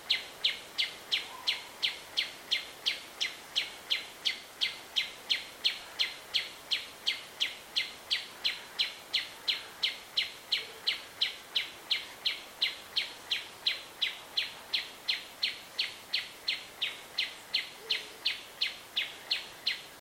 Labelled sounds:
Black-backed Puffback (Dryoscopus cubla)
- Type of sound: call
- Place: Idutywa, Amatole, Eastern Cape, South Africa
- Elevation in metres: 30
- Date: 2018-10-09 09:30